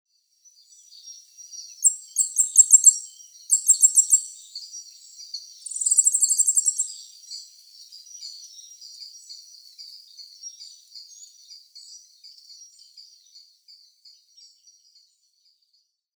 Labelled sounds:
Forest Fody (Foudia omissa)
- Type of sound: song
- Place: Ranomafana National Park, Vohiparara, Madagascar
- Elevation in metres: 950
- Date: 2012-11-13